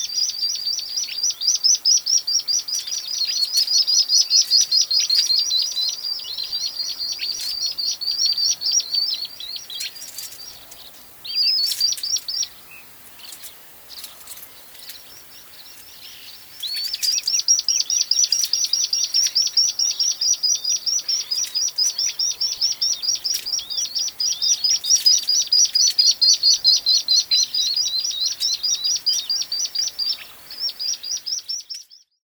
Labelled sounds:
Pied-billed Grebe (Podilymbus podiceps)
- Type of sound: begging call